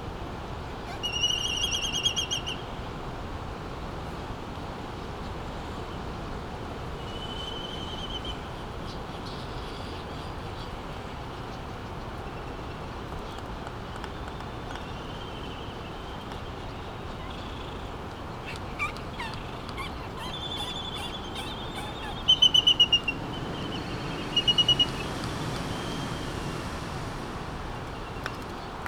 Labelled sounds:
Laysan Albatross (Phoebastria immutabilis)
- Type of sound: display